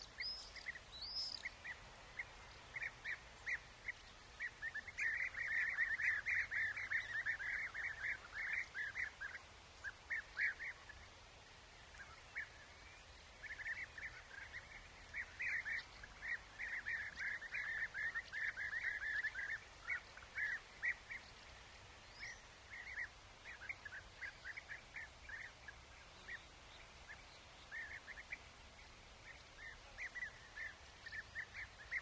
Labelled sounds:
European Bee-eater (Merops apiaster)